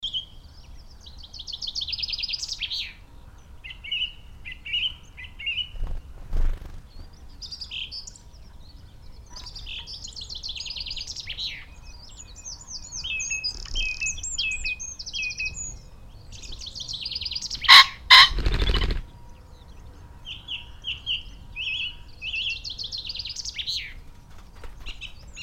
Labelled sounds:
Common Chaffinch (Fringilla coelebs)
- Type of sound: song, wing beats
- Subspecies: coelebs
- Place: Ryedale District (near Helperthorpe), North Yorkshire, England, United Kingdom
- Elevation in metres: 80
- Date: 2020-03-20 06:19